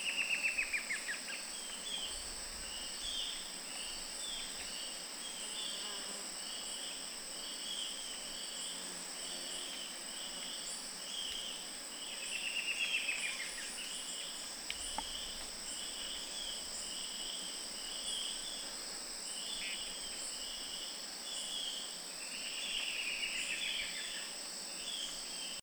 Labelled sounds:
Todd's Antwren (Herpsilochmus stictocephalus)
- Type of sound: call